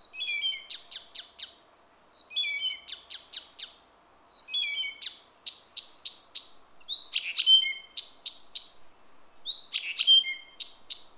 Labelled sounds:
Blyth's Reed Warbler (Acrocephalus dumetorum)